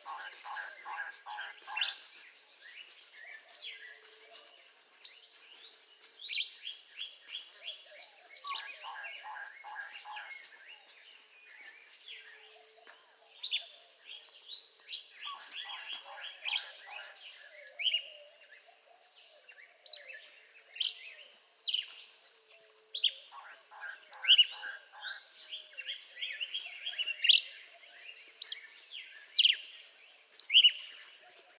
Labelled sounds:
Yellow-green Vireo (Vireo flavoviridis)
- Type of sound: song